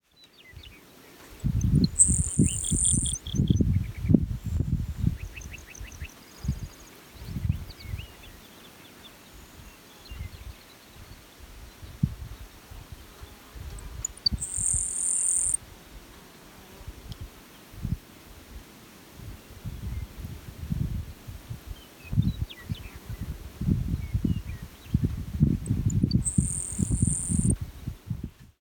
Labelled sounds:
Grasshopper Sparrow (Ammodramus savannarum)
- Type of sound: song
- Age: adult
- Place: CR 47, Weld County, Colorado, United States
- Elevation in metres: 1600
- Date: 2021-06-30 12:37
- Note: natural vocalization from a beautiful short grass prairie, lots of wind